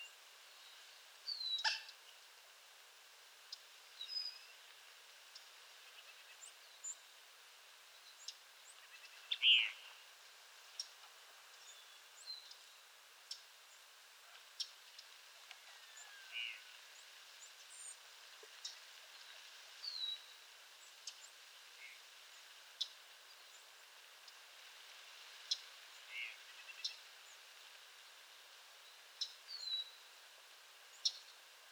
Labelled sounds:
Cooper's Hawk (Accipiter cooperii)
- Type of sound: call